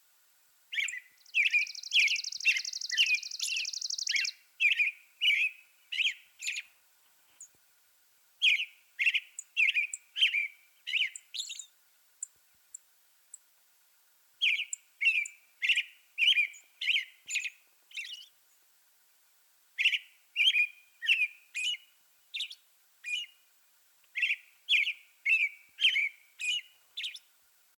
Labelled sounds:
American Robin (Turdus migratorius)
- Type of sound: song